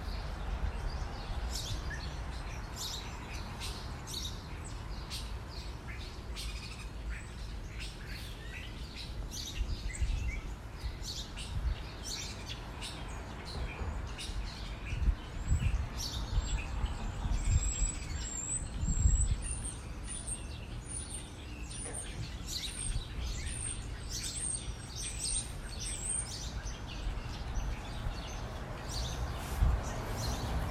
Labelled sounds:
House Sparrow (Passer domesticus)
- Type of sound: street traffic